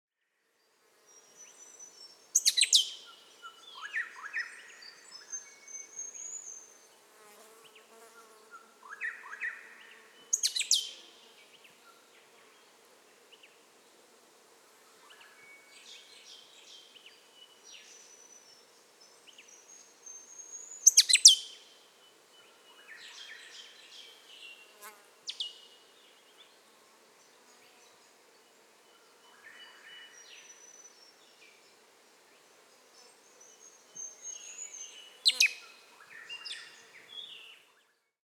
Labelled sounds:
Crescent Honeyeater (Phylidonyris pyrrhopterus)
- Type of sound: song
- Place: Lune River, Huon Valley Council, Tasmania, Australia
- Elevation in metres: 50
- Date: 2020-11-17 09:30